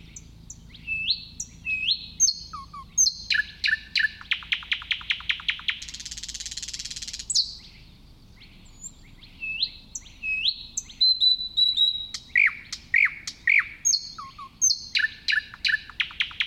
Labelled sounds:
Thrush Nightingale (Luscinia luscinia)
- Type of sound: song